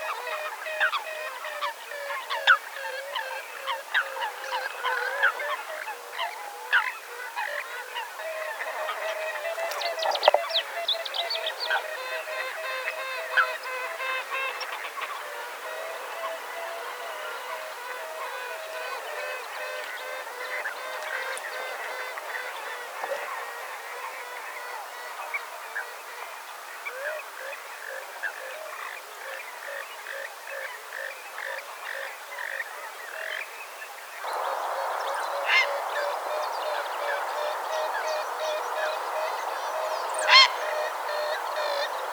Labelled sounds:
Western Swamphen (Porphyrio porphyrio)
- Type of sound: song